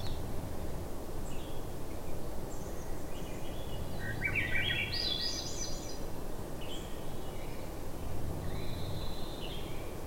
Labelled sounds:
Swainson's Thrush (Catharus ustulatus)
- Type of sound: song